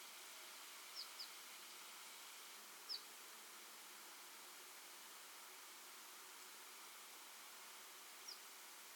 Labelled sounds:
Western Yellow Wagtail (Motacilla flava)
- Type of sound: nocturnal flight call
- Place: Coulaines, Sarthe, Pays de la Loire, France
- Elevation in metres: 50
- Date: 2020-09-10 05:30